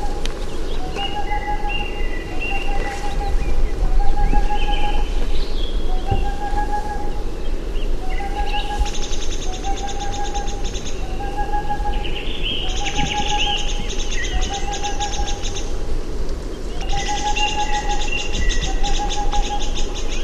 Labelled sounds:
Boreal Owl (Aegolius funereus)
- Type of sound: song